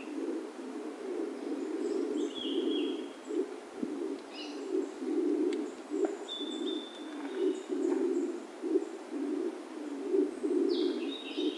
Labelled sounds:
Bolle's Pigeon (Columba bollii)
- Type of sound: song